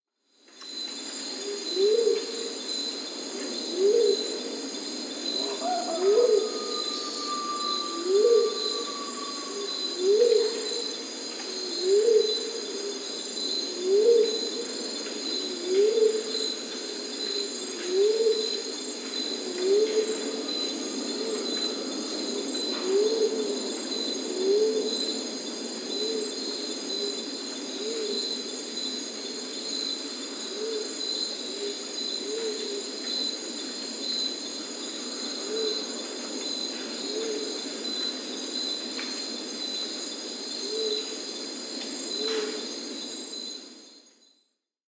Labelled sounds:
Black-naped Fruit Dove (Ptilinopus melanospilus)
- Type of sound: song
- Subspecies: melanospilus
- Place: Sulawesi: Tangkoko lowlands, Indonesia
- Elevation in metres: 30
- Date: 2018-05-04 04:30